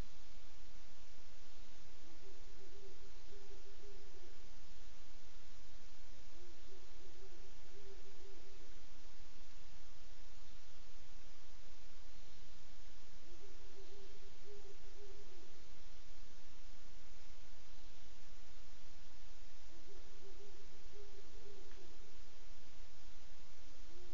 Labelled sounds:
Great Horned Owl (Bubo virginianus)
- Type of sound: song